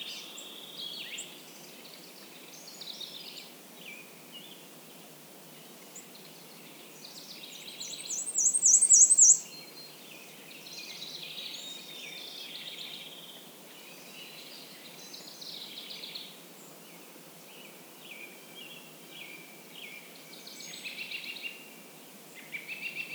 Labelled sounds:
Black-and-white Warbler (Mniotilta varia)